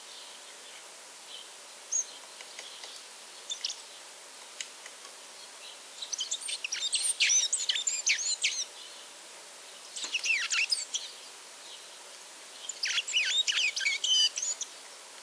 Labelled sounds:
Willow Tit (Poecile montanus)
- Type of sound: call, subsong
- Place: Straumsbukta SNI, Norway
- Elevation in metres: 10
- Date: 2021-01-27 16:00